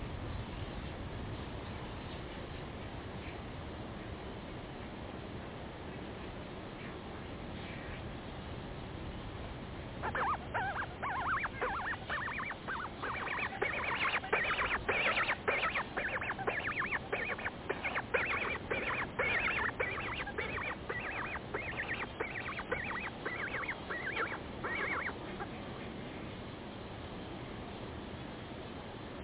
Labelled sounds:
Cory's Shearwater (Calonectris borealis)
- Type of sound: begging call